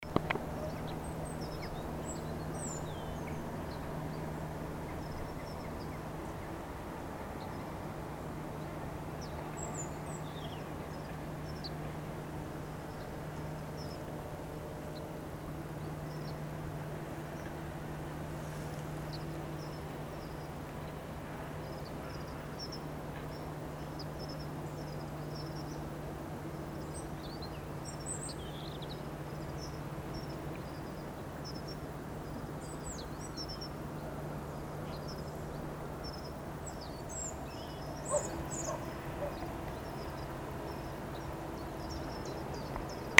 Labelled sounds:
Ortolan Bunting (Emberiza hortulana)
- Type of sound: call, flight call
- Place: Temse, Oost-Vlaanderen, Vlaanderen, Belgium
- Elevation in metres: 0
- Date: 2016-09-15 08:38